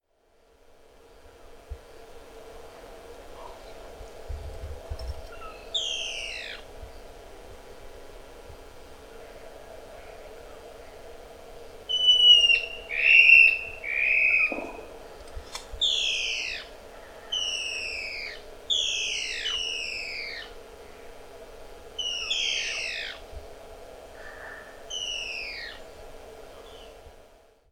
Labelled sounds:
Black-spotted Bare-eye (Phlegopsis nigromaculata)
- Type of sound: call, song
- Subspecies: paraensis
- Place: Reserva Biologica do Gurupi, Brazil
- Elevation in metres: 190
- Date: 2017-12-09 06:00